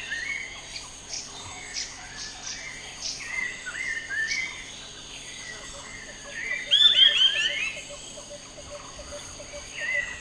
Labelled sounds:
Crimson-winged Woodpecker (Picus puniceus)
- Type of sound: call